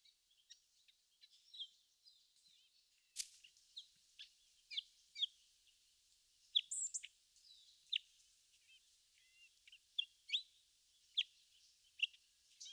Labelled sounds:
Grey Silky-flycatcher (Ptiliogonys cinereus)
- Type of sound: song
- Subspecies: cinereus
- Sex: female
- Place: MEX, Oax, oaxaca Jardin Botanico, Mexico
- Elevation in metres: 1600
- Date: 2020-12-27 11:00